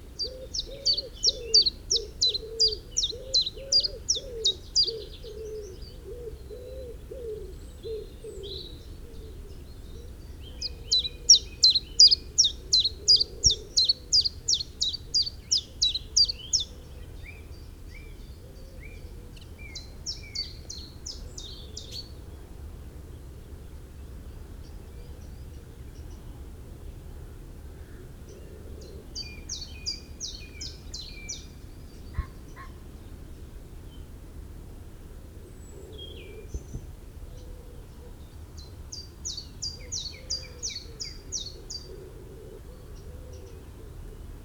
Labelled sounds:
Common Chiffchaff (Phylloscopus collybita)
- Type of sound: song